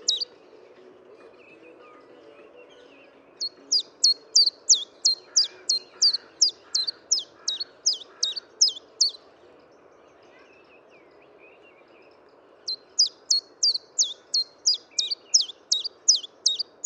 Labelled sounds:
Common Chiffchaff (Phylloscopus collybita)
- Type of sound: song